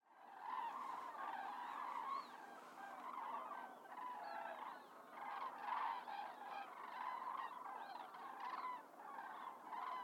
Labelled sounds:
Common Crane (Grus grus)
- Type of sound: call, flight call
- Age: adult, juvenile
- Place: Poleski NP, Gmina Urszulin, Włodawa County, Lublin Voivodeship, Poland
- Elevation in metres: 170
- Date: 2022-09-17 19:30
- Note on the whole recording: a huge flock of flying birds, some sitting